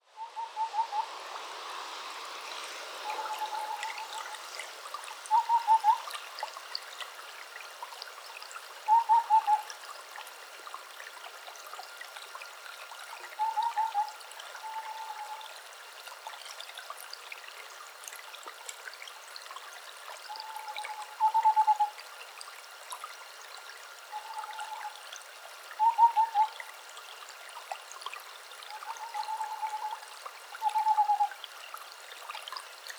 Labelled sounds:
White-browed Scimitar Babbler (Pomatorhinus schisticeps)
- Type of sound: song
- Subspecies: klossi
- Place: Bokor National Park, road up to top, Kampot Province, Cambodia
- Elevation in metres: 750
- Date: 2022-10-01 09:00